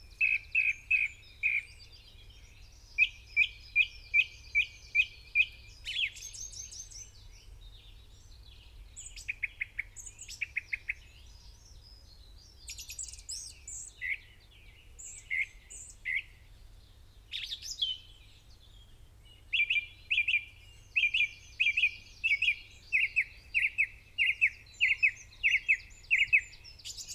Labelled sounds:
Song Thrush (Turdus philomelos)
- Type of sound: song